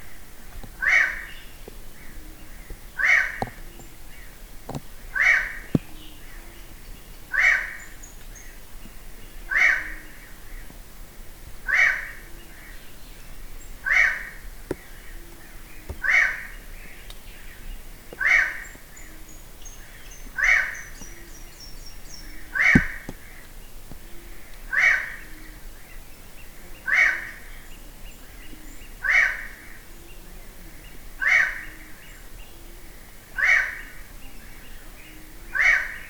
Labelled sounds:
Hooded Tinamou (Nothocercus nigrocapillus)
- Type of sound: song
- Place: Apa-Apa, La Paz, BO, Bolivia
- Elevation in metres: 2400
- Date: 2005-12-04 07:45
- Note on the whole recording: track T508. Habitat: Cloudforest. Weather: Clearish, drizzle later. Distance to observer: 20m. Id-ed by: Voice. Sex of main vocalizer: ?. Number vocalizing: 1